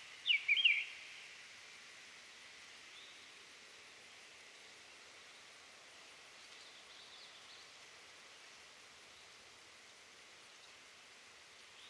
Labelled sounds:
Summer Tanager (Piranga rubra)
- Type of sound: song